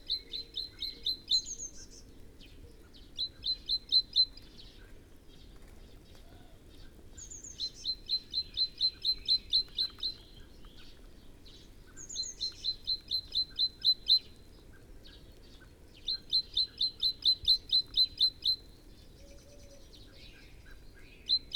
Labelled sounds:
Great Tit (Parus major)
- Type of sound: song